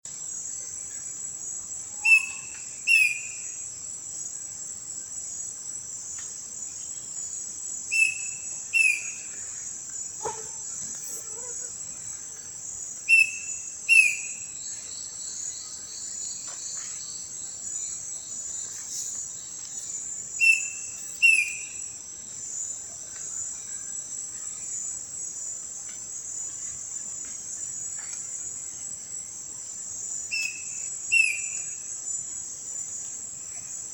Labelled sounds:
Chestnut-backed Antbird (Poliocrania exsul)
- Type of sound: song
- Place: Pipeline Road, Soberania National Park, Panama
- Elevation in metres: 70
- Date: 2020-07-09 07:32